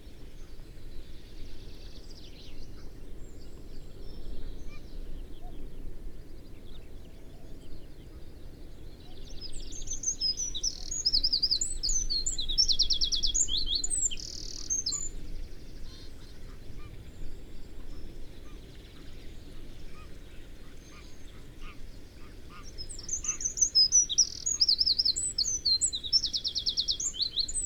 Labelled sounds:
Eurasian Wren (Troglodytes troglodytes)
- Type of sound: song